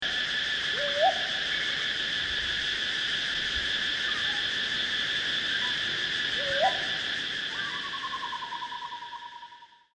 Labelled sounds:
Brown Hawk-Owl (Ninox scutulata)
- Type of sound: song
- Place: Cat Tien National Park, Cochinchina, Vietnam
- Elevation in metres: 370